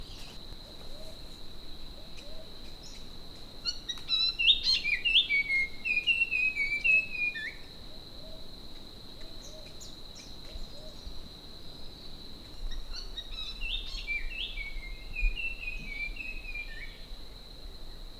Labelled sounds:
Streak-breasted Fantail (Rhipidura dedemi)
- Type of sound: song
- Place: Waensela, Gunung Binaiya, Seram, Maluku, Indonesia
- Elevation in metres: 1800
- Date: 2013-02-10 10:00